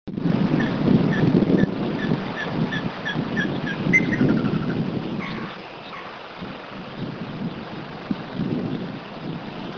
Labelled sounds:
Small-billed Tinamou (Crypturellus parvirostris)
- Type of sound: song
- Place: São Domingos, State of Goiás, Brazil
- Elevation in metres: 800
- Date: 2014-08-19 08:25